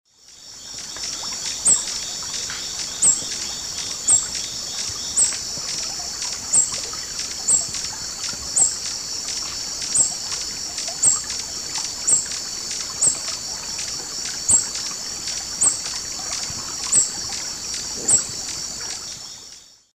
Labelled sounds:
Fork-tailed Woodnymph (Thalurania furcata)
- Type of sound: feeding calls
- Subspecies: viridipectus
- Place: Sucumbíos: 'La Selva Jungle Lodge', n bank Río Napo, Ecuador
- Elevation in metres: 220
- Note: Moore et al. 2013: Bird Sounds of Ecuador DVD. 2 birds